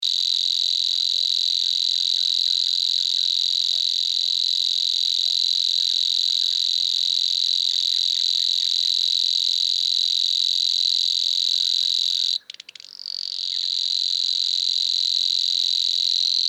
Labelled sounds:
Savi's Warbler (Locustella luscinioides)
- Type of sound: song
- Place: Zajky, Poland
- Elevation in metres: 110
- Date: 2012-05-03 03:40
- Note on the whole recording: song from sparse bushes and reeds on wet meadows